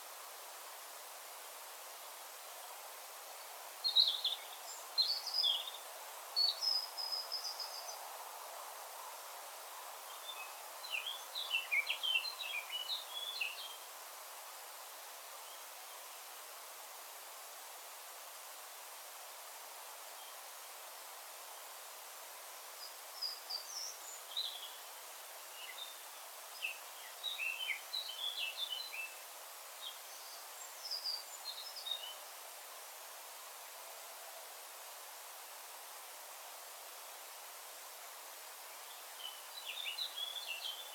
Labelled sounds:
European Robin (Erithacus rubecula)
- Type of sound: song